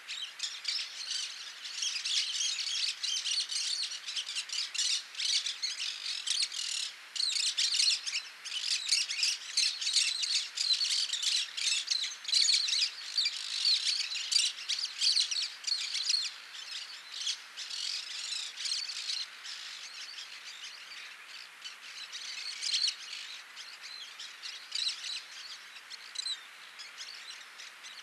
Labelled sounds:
Cliff Parakeet (Myiopsitta luchsi)